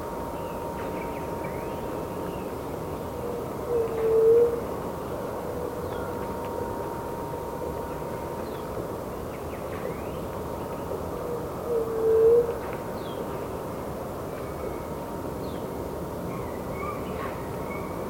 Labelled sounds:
White-tipped Dove (Leptotila verreauxi)
- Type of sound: song